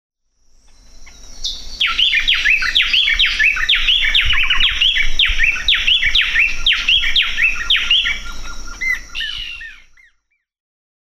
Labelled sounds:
Buff-breasted Wren (Cantorchilus leucotis)
- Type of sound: call
- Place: Xapuri, Acre, Brazil
- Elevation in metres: 220
- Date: 2013-06-23 06:30